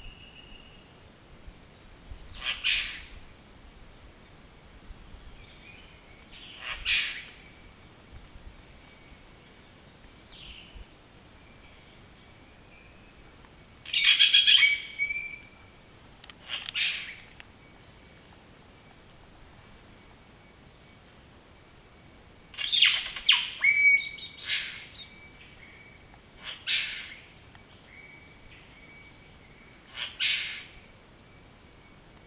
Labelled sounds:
Tooth-billed Bowerbird (Scenopoeetes dentirostris)
- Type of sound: song